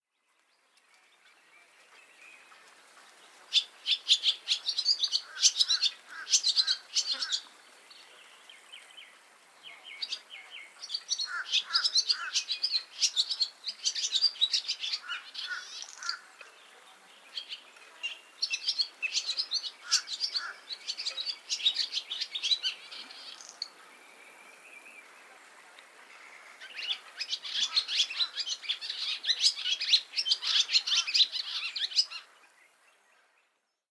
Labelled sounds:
Barn Swallow (Hirundo rustica)
- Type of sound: call, human voices
- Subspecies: erythrogaster
- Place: Skidaway Island, Chatham County, GA USA, United States
- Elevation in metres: 0
- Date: 2020-07-16 07:30